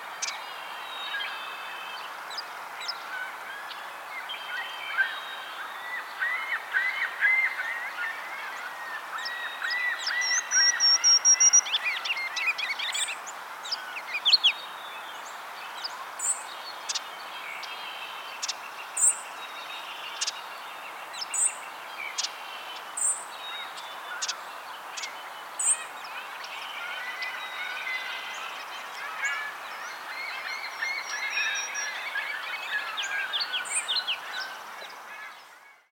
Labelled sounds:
Ruby-crowned Kinglet (Corthylio calendula)
- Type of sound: song